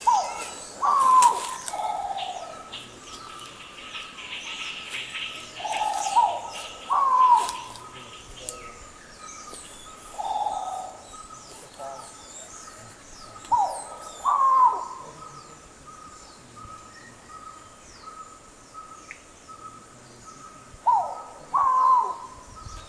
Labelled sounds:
Coral-billed Ground Cuckoo (Carpococcyx renauldi)
- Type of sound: alarm call, call, song
- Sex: female, male
- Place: near Pha Kluay Mai Campground, Khao Yai National Park, Nakhon Ratchasima, Thailand
- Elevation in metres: 700
- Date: 2018-03-16 08:00
- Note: Interaction calls of a pair recorded in the undergrowth of mature forest